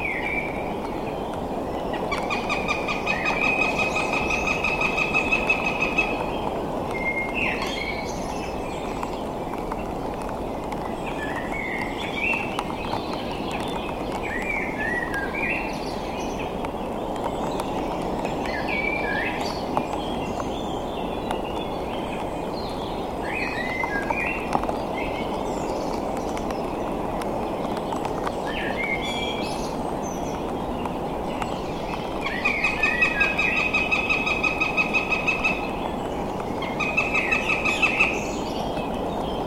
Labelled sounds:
Northern Goshawk (Accipiter gentilis)
- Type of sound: call